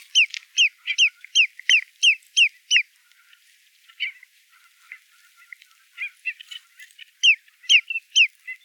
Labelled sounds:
Lesser Yellowlegs (Tringa flavipes)
- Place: Lampa (near Batuco), Chacabuco, Región Metropolitana, Chile
- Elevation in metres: 480
- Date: 2023-02-23 08:30